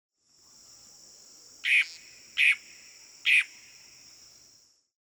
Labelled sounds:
Northern Mockingbird (Mimus polyglottos)
- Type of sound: call
- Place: Research Road, Everglades National Park, Florida, United States
- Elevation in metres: 0
- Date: 2014-02-07 18:56
- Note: briefly called after sunset